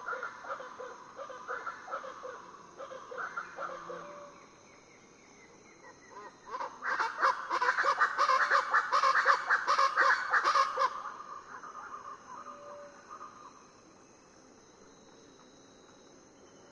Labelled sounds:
Little Chachalaca (Ortalis motmot)
- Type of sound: song